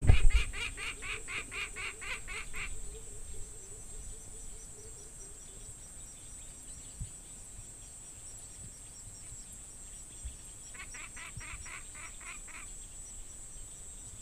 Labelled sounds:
African Hobby (Falco cuvierii)
- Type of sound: call
- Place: Dubreka, marais Dofili, Guinea
- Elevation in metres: 0
- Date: 2022-02-19 18:30